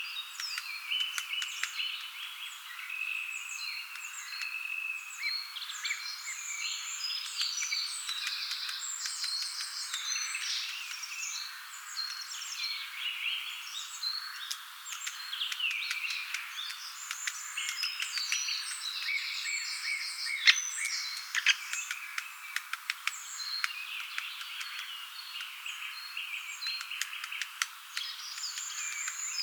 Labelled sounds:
Great Spotted Woodpecker (Dendrocopos major)